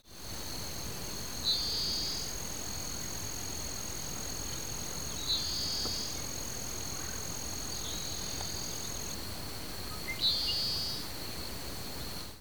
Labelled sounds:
Seaside Sparrow (Ammospiza maritima)
- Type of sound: song
- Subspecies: mirabilis
- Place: Everglades National Park, Miami-Dade County, Florida, United States
- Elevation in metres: 0
- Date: 2016-04-28 06:10
- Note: Two different individuals were singing on top of 4 foot wooded vegetation about 150 yards away